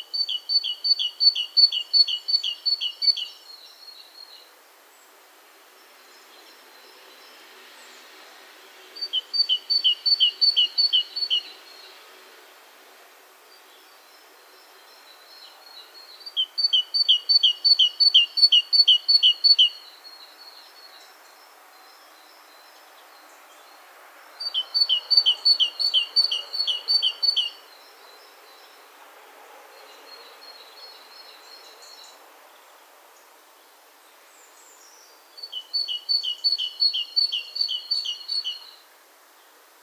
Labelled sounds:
Great Tit (Parus major)
- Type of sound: song